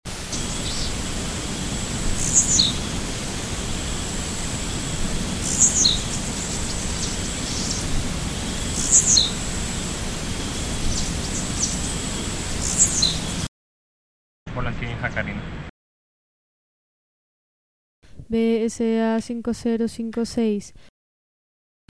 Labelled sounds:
Blue-black Grassquit (Volatinia jacarina)
- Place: Isla de Tierra Bomba, Colombia
- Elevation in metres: 100
- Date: 1996-01-08